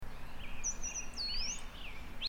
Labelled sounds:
Brown-headed Cowbird (Molothrus ater)
- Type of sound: male flight whistles
- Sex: male
- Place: Swan Lake, Victoria, Vancouver Island, BC, Canada
- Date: 2013-05-01 08:46